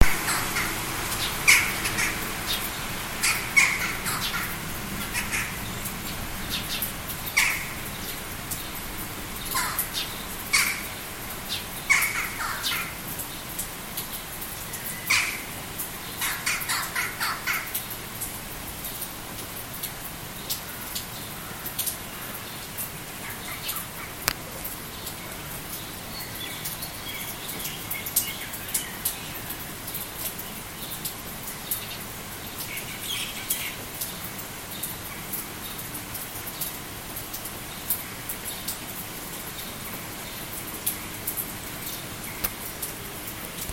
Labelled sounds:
Western Jackdaw (Coloeus monedula)
- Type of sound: song
- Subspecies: soemmerringii
- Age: adult
- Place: Humhama, Kashmir, India
- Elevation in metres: 1595
- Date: 2015-07-10 05:51